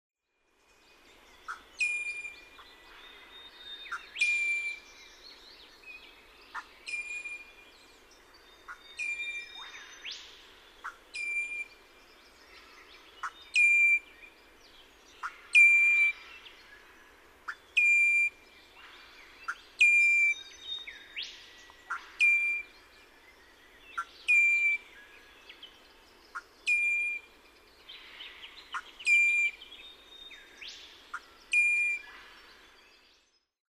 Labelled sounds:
Crimson Rosella (Platycercus elegans)
- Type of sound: call
- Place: Dandenong Ranges National Park, Victoria, Australia
- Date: 2023-10-12 07:00